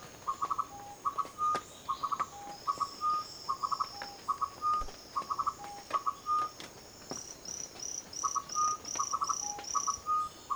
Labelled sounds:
Song Wren (Cyphorhinus phaeocephalus)
- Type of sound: song